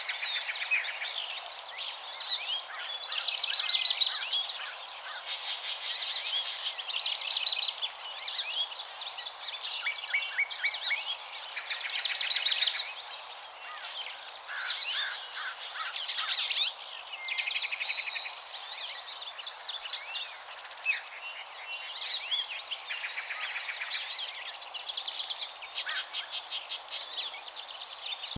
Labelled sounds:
Bell's Vireo (Vireo bellii)
- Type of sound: song